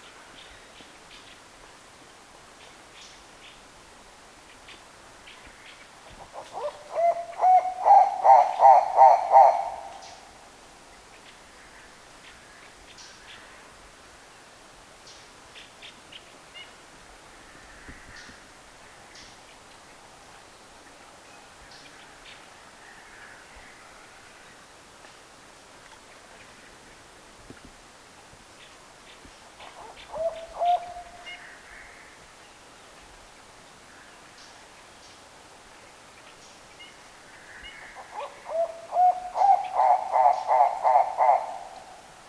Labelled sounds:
Livingstone's Turaco (Tauraco livingstonii)
- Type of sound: call